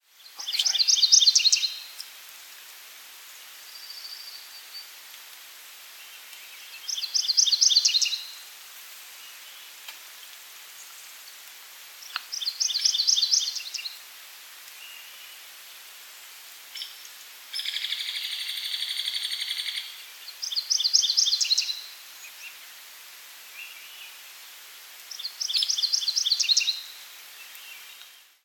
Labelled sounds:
MacGillivray's Warbler (Geothlypis tolmiei)
- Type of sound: song
- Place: Sawmill Creek burn, King County, Washington, United States
- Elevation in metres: 1100
- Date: 2023-07-07 17:57
- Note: Several MGWA were singing along this branch of Sawmill Creek, but only this one gave this song. Creek was full of lush vegetation including a thick area of bracken fern, while away from the creek the hillsides are still recovering from the fire